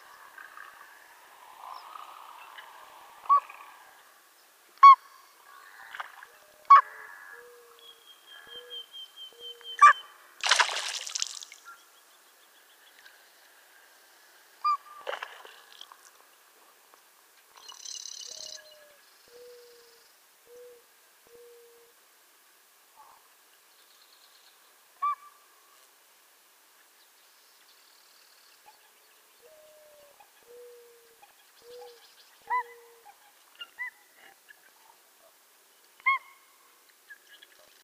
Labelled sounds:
Pied-billed Grebe (Podilymbus podiceps)